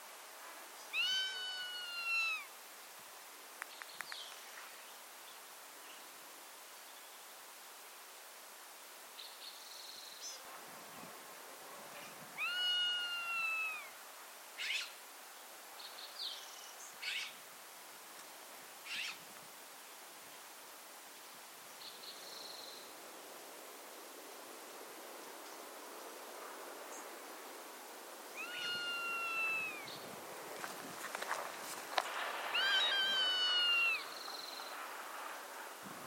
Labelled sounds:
Zone-tailed Hawk (Buteo albonotatus)
- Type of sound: call
- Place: Mt. Ord, Tonto National Forest, Maricopa County, Arizona, United States
- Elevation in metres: 1600
- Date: 2013-08-19
- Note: Sunny, open chaparral mountainside along a forest service gravel road. Bird calling while soaring